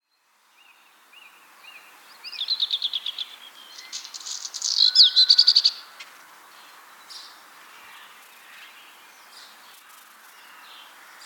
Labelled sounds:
Black Redstart (Phoenicurus ochruros)
- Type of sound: song
- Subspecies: gibraltariensis
- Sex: male
- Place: Hägendorf, Olten, Solothurn, Switzerland
- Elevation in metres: 500
- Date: 2017-04-02 08:27
- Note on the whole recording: male adult, with large with wing panels and deep black body